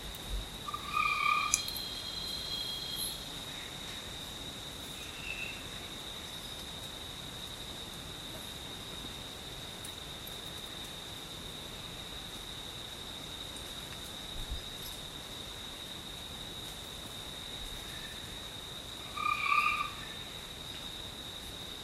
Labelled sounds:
Rufous-sided Broadbill (Smithornis rufolateralis)
- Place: Bekomi, Lekoko, Haut-Ogooue, Gabon
- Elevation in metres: 650
- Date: 2021-06-04 14:10
- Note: Loud and clear sound coming from a thick vegetation along a tree trunk Forest understorey